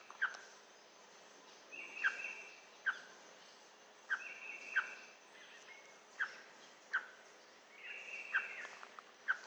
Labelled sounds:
White-tailed Trogon (Trogon chionurus)
- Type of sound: call
- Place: Pipeline Road, Panama
- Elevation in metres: 70
- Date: 2014-01-12 08:00